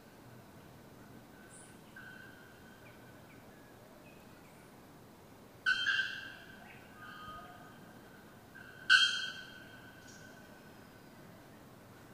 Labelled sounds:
Bare-throated Bellbird (Procnias nudicollis)
- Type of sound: song